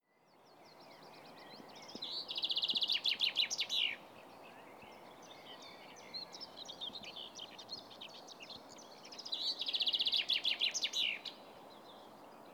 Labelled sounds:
Common Chaffinch (Fringilla coelebs)
- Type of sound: song
- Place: Warszawa, Warszawa, mazowieckie, Poland
- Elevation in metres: 80
- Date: 2020-05-14 06:00